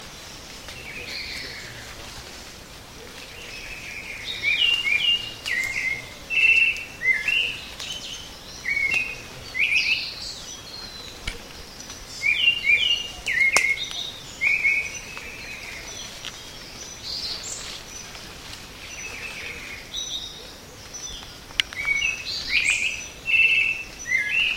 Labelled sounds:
White-throated Thrush (Turdus assimilis)
- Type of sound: song
- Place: Apaneca, Ahuachapán, Parche de Bosque Las Isabellas, El Salvador
- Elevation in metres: 1093
- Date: 2013-05-22 16:00